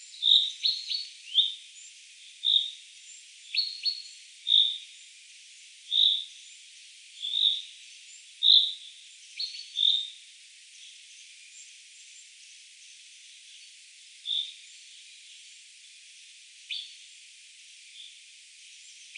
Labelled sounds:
Common Chaffinch (Fringilla coelebs)